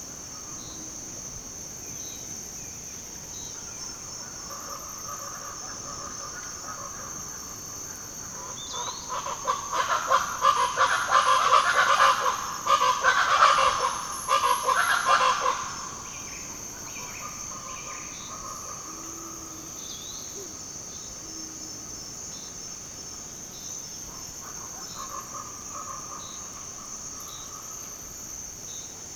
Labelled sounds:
Little Chachalaca (Ortalis motmot)
- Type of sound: Call